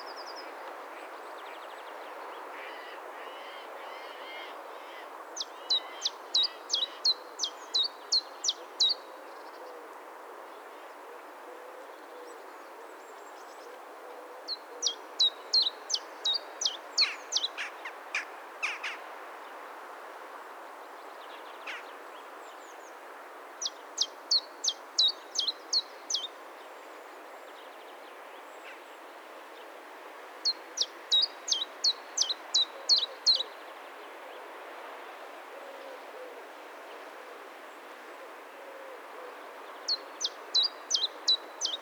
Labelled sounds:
Common Chiffchaff (Phylloscopus collybita)
- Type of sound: song